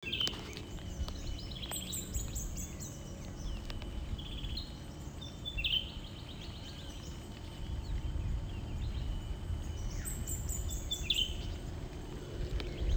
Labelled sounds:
Blue-winged Leafbird (Chloropsis moluccensis)
- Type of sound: song
- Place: Central Catchment Area, Singapore
- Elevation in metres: 30
- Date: 2019-03-25 08:46
- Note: A pair of Blue-winged leafbirds at Jelutung Tower (male and female). Vocalization is by the male